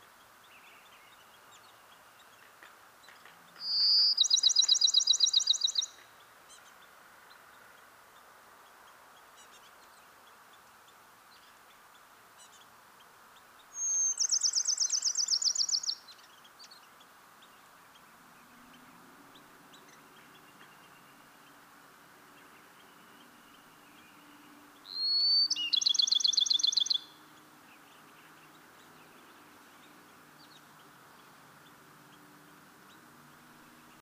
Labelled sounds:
Bachman's Sparrow (Peucaea aestivalis)
- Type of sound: song